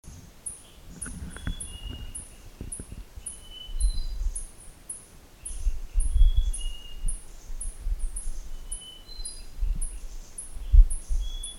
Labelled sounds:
Slaty-backed Nightingale-Thrush (Catharus fuscater)
- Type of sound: song
- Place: Bosque de Cuyas, Ayabaca, Piura, Peru
- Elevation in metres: 2500